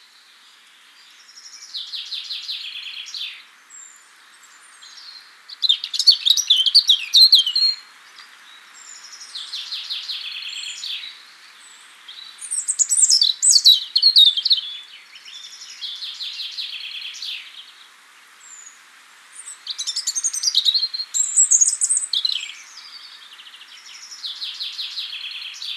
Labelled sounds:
European Robin (Erithacus rubecula)
- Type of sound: song